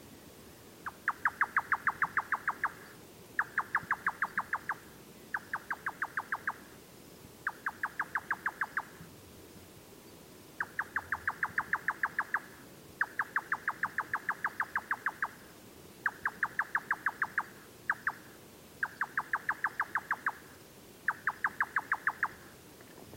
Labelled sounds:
Grey Nightjar (Caprimulgus jotaka)
- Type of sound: song
- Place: Doi Ang Khang, North Western Thailand, Thailand
- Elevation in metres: 1400
- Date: 2015-02-16 05:30